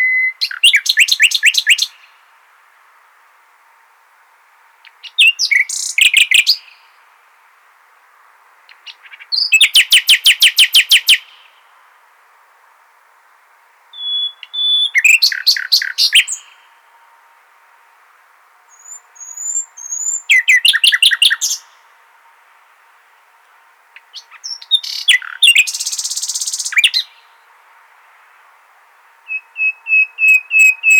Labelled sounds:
Common Nightingale (Luscinia megarhynchos)
- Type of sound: song